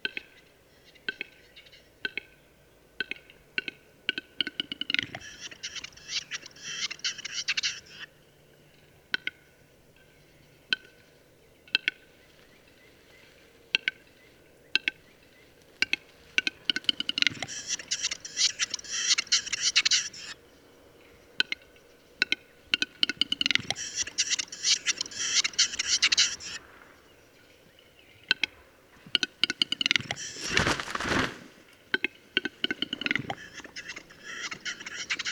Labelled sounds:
Western Capercaillie (Tetrao urogallus)
- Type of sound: song